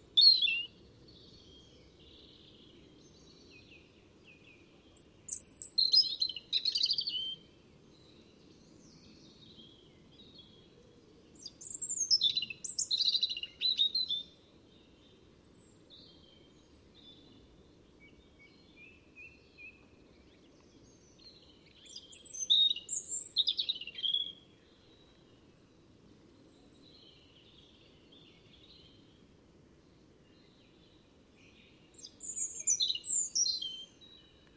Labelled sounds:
European Robin (Erithacus rubecula)
- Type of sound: song